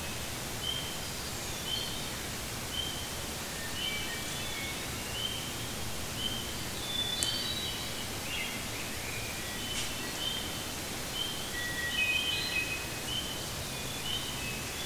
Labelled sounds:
Hermit Thrush (Catharus guttatus)